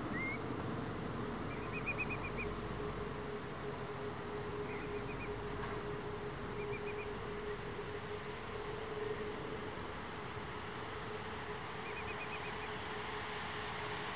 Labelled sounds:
Eurasian Whimbrel (Numenius phaeopus)
- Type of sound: nocturnal flight call